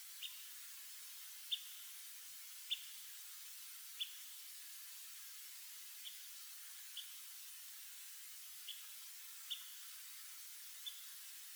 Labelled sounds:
Hammond's Flycatcher (Empidonax hammondii)
- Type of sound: call
- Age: adult
- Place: San Bernardino National Wildlife Refuge, Cochise County, Arizona, United States
- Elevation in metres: 1100
- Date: 2022-10-09 08:59
- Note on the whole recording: migrant or potential wintering bird 4-5 m up inside a hackberry